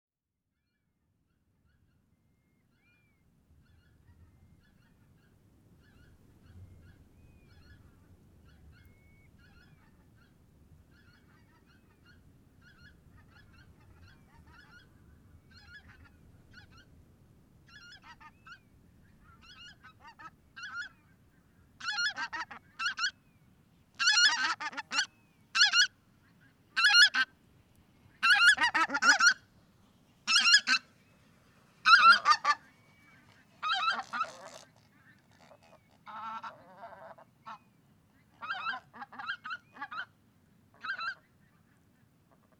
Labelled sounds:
Pink-footed Goose (Anser brachyrhynchus)
- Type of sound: Europian Golden Plover, Winter Wren, flight call
- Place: East Iceland, Vesturöræfi near and south of Klapparlækur, Iceland
- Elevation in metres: 650
- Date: 2014-06-26 09:00